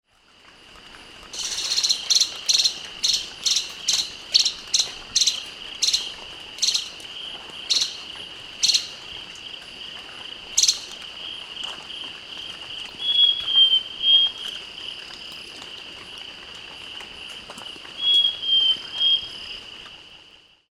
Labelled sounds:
Cordillera Azul Antbird (Myrmoderus eowilsoni)
- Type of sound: call, song
- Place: Plataforma, San Martin, Peru
- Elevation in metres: 1600
- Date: 2016-10-08 13:00
- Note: Calls and a bit of song from the same bird as in XC358443, given as it flew in responding to playback